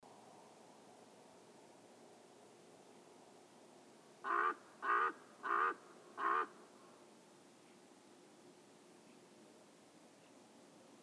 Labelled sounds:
Brown-necked Raven (Corvus ruficollis)
- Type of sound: call
- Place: Hegra, AlUla, Al Madinah Province, Saudi Arabia
- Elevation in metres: 950
- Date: 2021-12-12 09:53